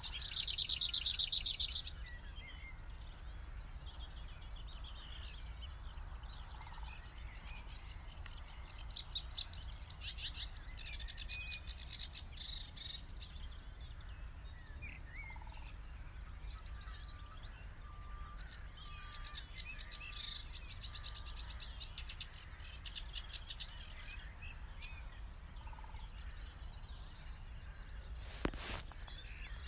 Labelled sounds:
Sedge Warbler (Acrocephalus schoenobaenus)
- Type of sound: song